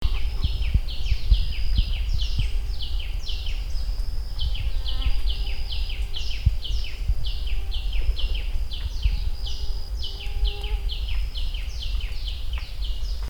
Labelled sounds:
Black-throated Shrike-Tanager (Lanio aurantius)
- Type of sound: call
- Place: Laguna Lachuá National Park, Alta Verapaz, Guatemala
- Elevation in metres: 200
- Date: 2001-01-26